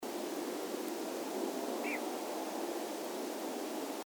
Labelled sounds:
Little Bittern (Ixobrychus minutus)
- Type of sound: call, flight call
- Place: Zweefvliegveld Maldens Vlak, Heumen, Gelderland, Netherlands
- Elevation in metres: 30
- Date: 2020-08-18 23:34